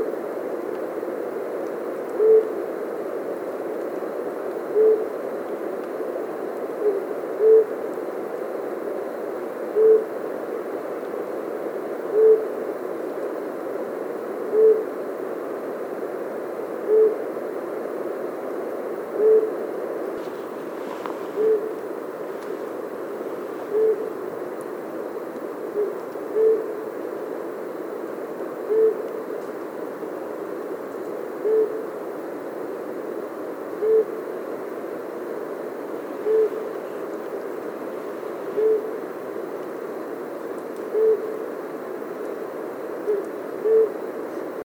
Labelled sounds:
Flammulated Owl (Psiloscops flammeolus)
- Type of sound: call